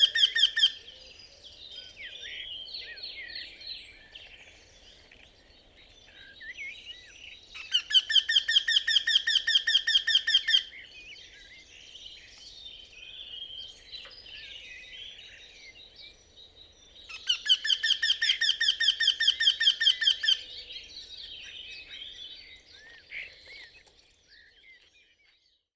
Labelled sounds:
Eurasian Wryneck (Jynx torquilla)
- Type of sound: song